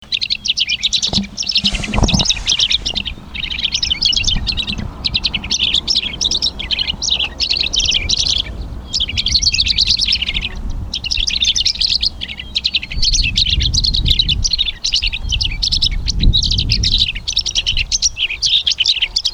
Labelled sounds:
Melodious Lark (Mirafra cheniana)
- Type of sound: imitation, song
- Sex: male
- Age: adult
- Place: Grassland at Welgevonden, east on Dewetsdorp rd, Free State, South Africa
- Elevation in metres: 1400
- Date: 2021-01-20 11:30
- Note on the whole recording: Calling from low fence, imitating other spp